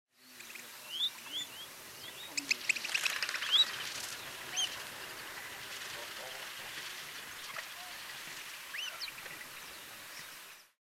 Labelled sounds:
Groundscraper Thrush (Turdus litsitsirupa)
- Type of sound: flight call
- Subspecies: simensis
- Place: Debre Libanos area, Ethiopia
- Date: 2015-12-01 10:00